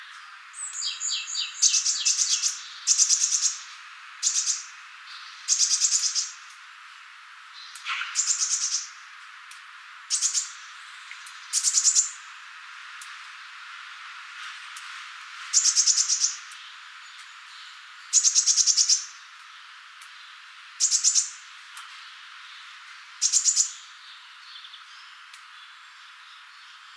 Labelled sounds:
Eurasian Blue Tit (Cyanistes caeruleus)
- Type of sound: 'alarm angry'
- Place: Augsburg, Vogelmauer 13, Germany
- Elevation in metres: 480
- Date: 2016-01-09 10:00
- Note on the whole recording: in city-habitat -- from my balcony ..to neighbors gardens -- sound was trapped